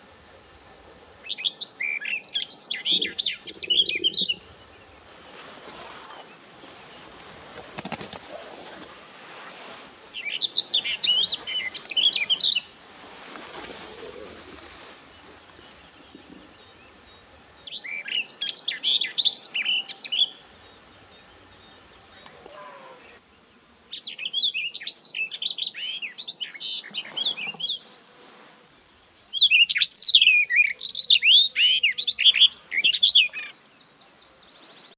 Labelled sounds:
Barred Warbler (Curruca nisoria)
- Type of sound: song